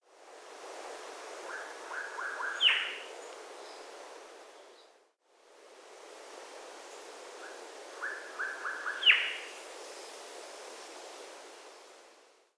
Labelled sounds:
Bower's Shrikethrush (Colluricincla boweri)
- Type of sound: song
- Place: Mt Lewis, Queensland, Australia
- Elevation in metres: 1000
- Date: 2013-07-29 10:20